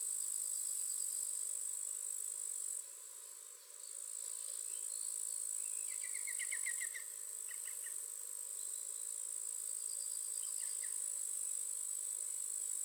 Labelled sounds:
European Green Woodpecker (Picus viridis)
- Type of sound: flight call
- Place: Bobingen / Schwettinger -in Bayern, Germany
- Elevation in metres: 516
- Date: 2018-07-18
- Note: at a little heath with trees and bushes ...recorded with a cheap chinese audio-spystick, that was fastened there, at a chain-link fence of a afforest area, ....20 cm above ground ... "...so at this place are quite loud to hear various grasshoppers : ...mainly e.g.: upland green grasshopper [Tettigonia cantans] -- & : meadow grasshopper [Pseudochorthippus parallelus, syn.: Chorthippus parallelus] .. -sound was trapped- .. for 3 days --Wednesday 18.-Saturday 21.07.2018 -- place: (( KUSApoleWOIDsanktuAT037 )) . -....(( SANKTU-Hege!! )) date/time now: > ... starts at Wednesday 18.07.2018 at 12 pm ...till later evening the analyze of these birds, so isn't shure...cause all NOT SEEN ! here: background noise can be some times: traffic noise & plane & rodent & rattl of the fence . ... all birds of this timer-session ---heath 07.2018--- see here . ... hearing the sound: please use no headspeakers -- strong noise possible!! .... regulate carefully volume . .... ... plus my former recordings at this place - heath -are here